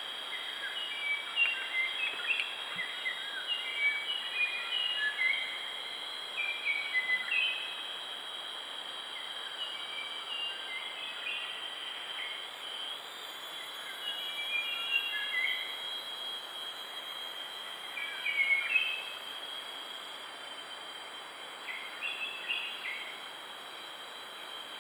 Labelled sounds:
Spotted Fantail (Rhipidura perlata)
- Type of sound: song